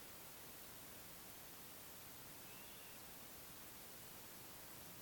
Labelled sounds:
Water Rail (Rallus aquaticus)
- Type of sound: nocturnal flight call
- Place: Cheshire St, Audlem, Cheshire, England, United Kingdom
- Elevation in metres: 70
- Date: 2020-06-04 02:22
- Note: Single squeal-like call